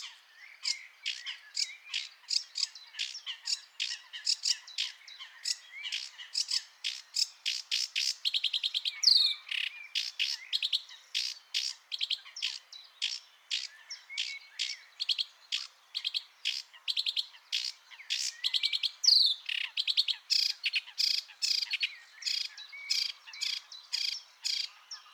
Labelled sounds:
Sedge Warbler (Acrocephalus schoenobaenus)
- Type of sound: song